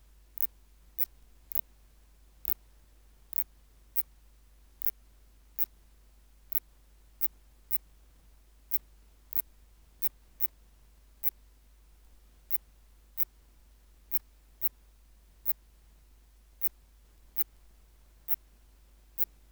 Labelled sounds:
Mediterranean Katydid (Phaneroptera nana)
- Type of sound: ? calling song